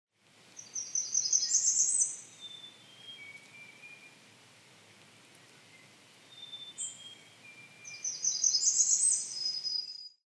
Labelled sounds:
Blackburnian Warbler (Setophaga fusca)
- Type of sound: song
- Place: Whiskey Hollow, NY, United States
- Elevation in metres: 50
- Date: 2008-05-10